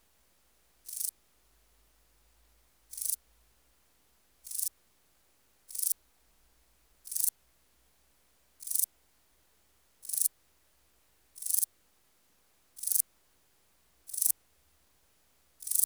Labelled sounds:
Common Straw Grasshopper (Euchorthippus declivus)
- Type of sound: calling song